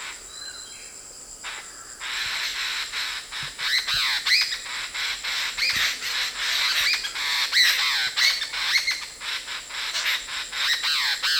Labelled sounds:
Jungle Babbler (Argya striata)
- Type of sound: call